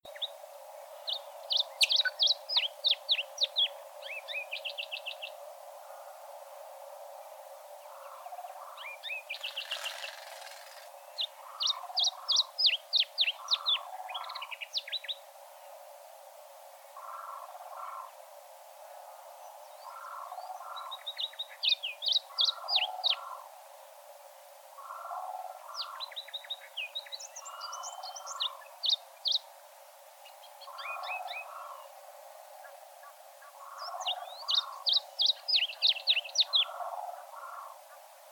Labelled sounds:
Cape Bunting (Emberiza capensis)
- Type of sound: song
- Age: adult
- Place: Emthanjeni Local Municipality, Bo-Karoo, Northern Cape, South Africa
- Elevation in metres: 1400
- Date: 2020-10-17 05:30